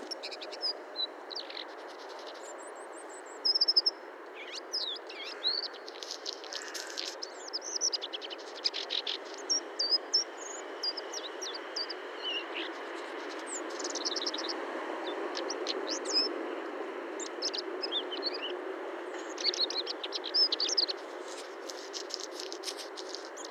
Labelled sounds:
Black Redstart (Phoenicurus ochruros)